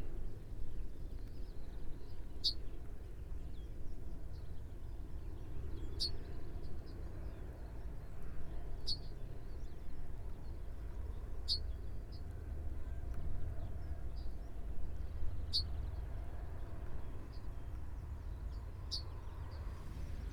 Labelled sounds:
Yellowhammer (Emberiza citrinella)
- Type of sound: call